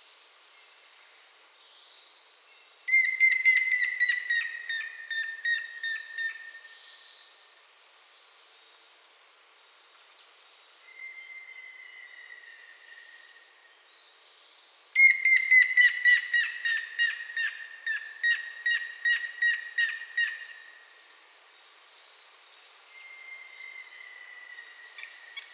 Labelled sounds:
Grey-headed Woodpecker (Picus canus)
- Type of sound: song